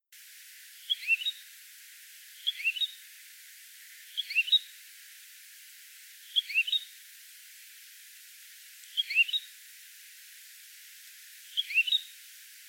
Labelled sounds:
Woodlark (Lullula arborea)
- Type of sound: call
- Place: Baarn, Baarn, Utrecht, Netherlands
- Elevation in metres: 0
- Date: 2011-06-29 12:00